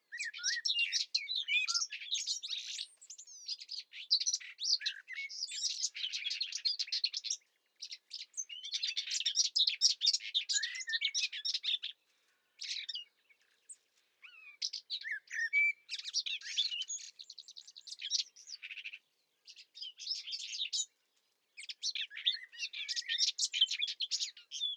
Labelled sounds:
Common Whitethroat (Curruca communis)